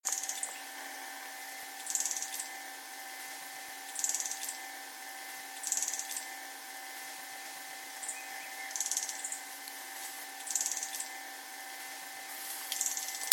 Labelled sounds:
Red-faced Crimsonwing (Cryptospiza reichenovii)
- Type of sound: call
- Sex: female
- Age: juvenile
- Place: Seldomseen, Vumba, Zimbabwe
- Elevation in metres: 1600
- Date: 2015-05-15 14:00
- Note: Same recording as XC246031 but has since been edited. Calls given by a small party of females and juveniles